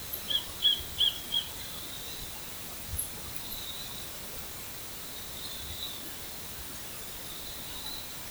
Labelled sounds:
Sacred Kingfisher (Todiramphus sanctus)
- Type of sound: song
- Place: Staughton Vale, Greater Geelong City, Victoria, Australia
- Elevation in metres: 200
- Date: 2023-11-08 00:00